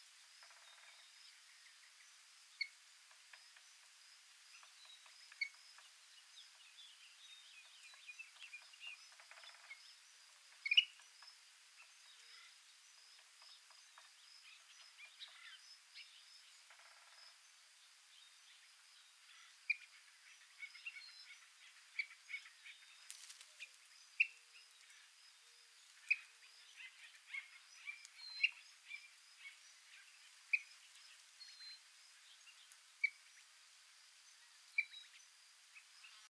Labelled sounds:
Ash-throated Flycatcher (Myiarchus cinerascens)
- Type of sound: call